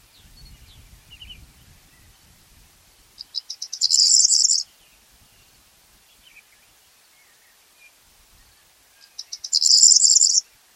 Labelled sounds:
Corn Bunting (Emberiza calandra)
- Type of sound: song